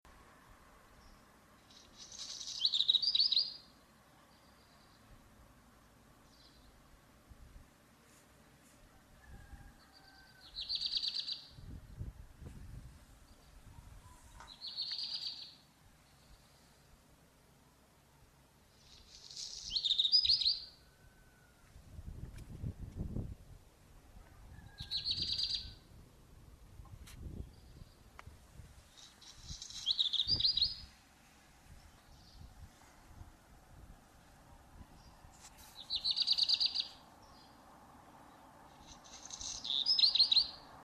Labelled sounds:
Black Redstart (Phoenicurus ochruros)
- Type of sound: song
- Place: Mogadouro, Mogadouro, Bragança, Portugal
- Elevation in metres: 750
- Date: 2018-10-05 18:48